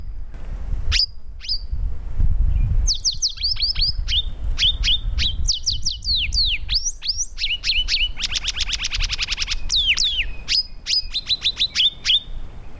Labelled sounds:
African Pied Wagtail (Motacilla aguimp)
- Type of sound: song
- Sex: male
- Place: Manyoni, Singida, Tanzania
- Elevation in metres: 1400
- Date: 2014-08-30 16:50